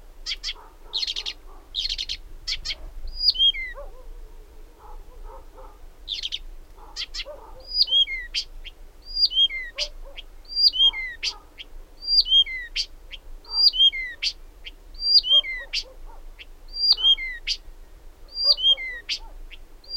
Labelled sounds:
Blyth's Reed Warbler (Acrocephalus dumetorum)
- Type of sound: song